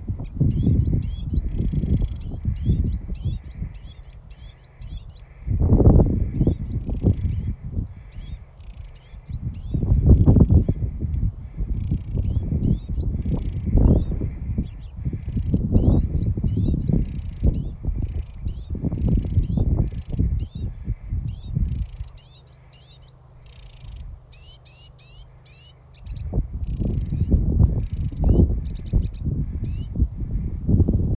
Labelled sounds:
Sedge Warbler (Acrocephalus schoenobaenus)
- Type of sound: song